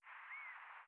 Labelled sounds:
Black Eagle (Ictinaetus malaiensis)
- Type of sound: call, flight call
- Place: Thavinhal, Wayanad, Kerala, India
- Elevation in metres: 1000
- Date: 2020-10-18 11:00
- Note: flight call. bird called three times during the observed period. only one call could be recorded. sound was feeble and disturbance due to wind was significant. Edited with Raven pro and Audacity. highpass filter, lowpass filter, normalisation, noise reduction